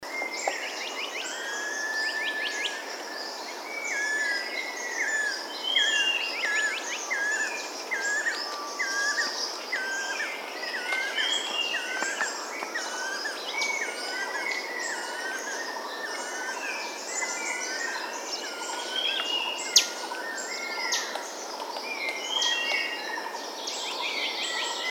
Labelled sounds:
Banded Kingfisher (Lacedo pulchella)
- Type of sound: song
- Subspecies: amabilis
- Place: Cát Tiên National Park, Tân Phú, Dong Nai, Vietnam
- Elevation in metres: 140
- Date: 2014-03-14 06:11